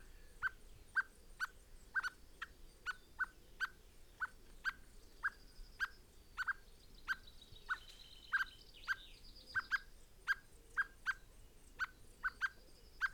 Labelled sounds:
Common Blackbird (Turdus merula)